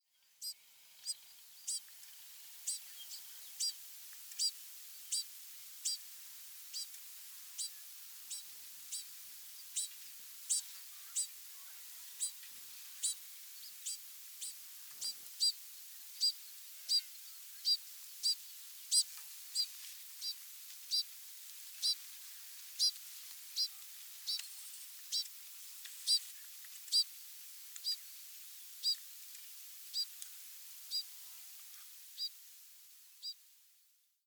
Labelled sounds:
White-winged Snowfinch (Montifringilla nivalis)
- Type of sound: begging call
- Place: Campo Imperatore, AQ, Italy
- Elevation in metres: 2100
- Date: 2017-06-14 12:00
- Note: A young bird not completely weaned begging for food